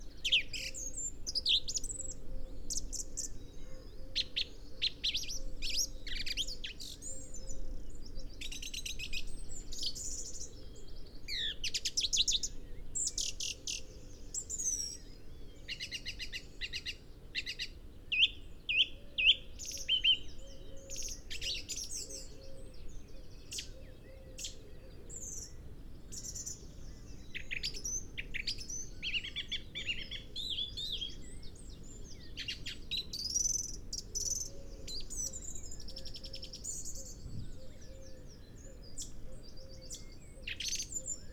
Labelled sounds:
Song Thrush (Turdus philomelos)
- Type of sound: song
- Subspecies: clarkei
- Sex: male
- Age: adult
- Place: Ryedale District (near Helperthorpe), North Yorkshire, England, United Kingdom
- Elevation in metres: 70
- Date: 2020-03-14 05:34
- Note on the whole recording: Song thrush song ... parabolic dpa 4060s to MixPre3 ... not filtered ... background noise